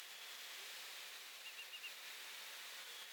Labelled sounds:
Eurasian Whimbrel (Numenius phaeopus)
- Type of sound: nocturnal flight call
- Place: Plaça Vila VNG - Catalunya, Spain
- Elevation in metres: 20
- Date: 2022-08-31 01:40